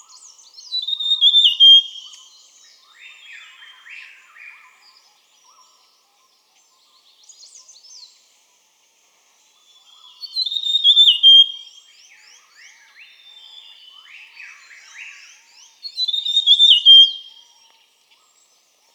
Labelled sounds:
Rufous Sibia (Heterophasia capistrata)